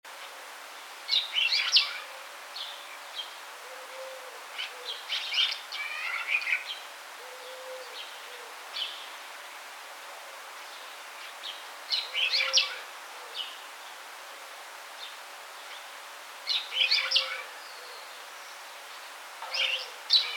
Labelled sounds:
Red-rumped Swallow (Cecropis daurica)
- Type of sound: song
- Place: Quinta dos Pinheiros, Lagos, Faro, Portugal
- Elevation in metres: 30
- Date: 2014-08-22 06:00